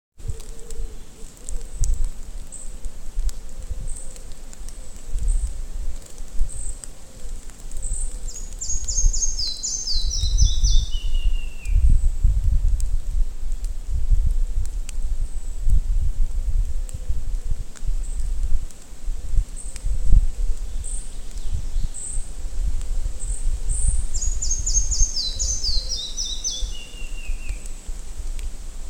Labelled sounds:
Red-breasted Flycatcher (Ficedula parva)
- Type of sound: call, song
- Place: Klintskoven, Møn, Denmark
- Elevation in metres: 90
- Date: 2022-05-21 06:36